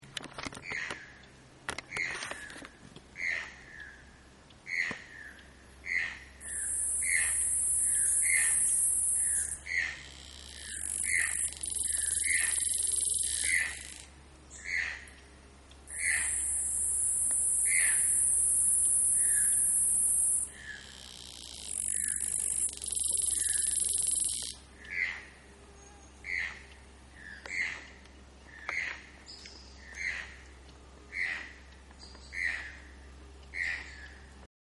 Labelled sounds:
Channel-billed Toucan (Ramphastos vitellinus)
- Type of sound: call
- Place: Tapiraí, São Paulo, Brazil
- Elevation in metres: 500
- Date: 2013-03-09 08:30